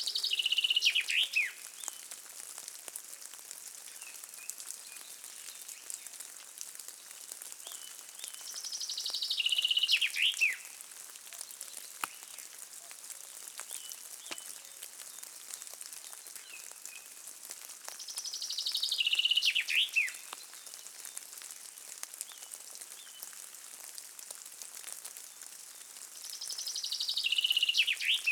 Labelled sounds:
Common Chaffinch (Fringilla coelebs)
- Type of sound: song